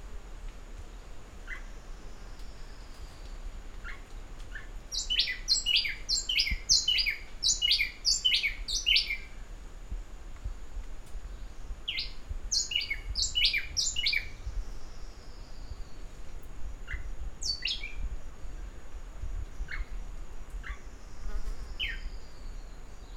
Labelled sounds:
Riverside Wren (Cantorchilus semibadius)
- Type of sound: song